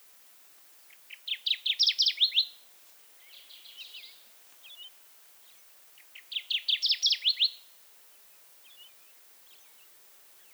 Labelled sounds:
Kirtland's Warbler (Setophaga kirtlandii)
- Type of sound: song
- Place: Grayling Township (near Grayling), Crawford County, Michigan, United States
- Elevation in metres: 360
- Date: 2023-05-19 07:00